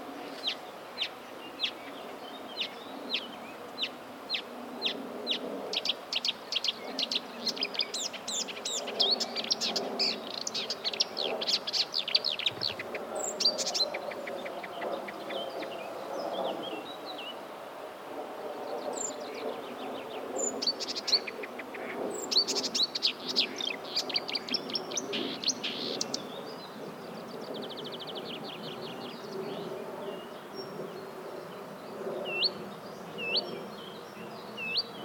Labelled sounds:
Marsh Warbler (Acrocephalus palustris)
- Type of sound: song